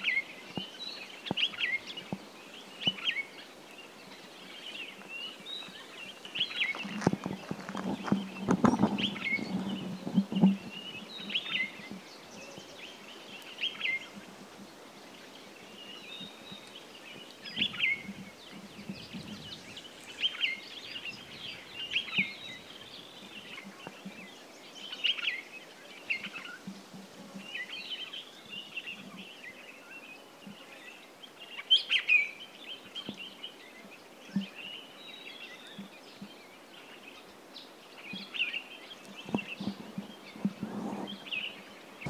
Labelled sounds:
African Red-eyed Bulbul (Pycnonotus nigricans)
- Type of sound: call